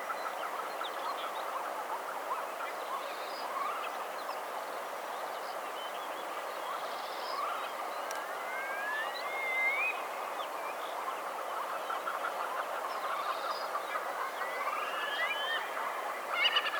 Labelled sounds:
Altai Snowcock (Tetraogallus altaicus)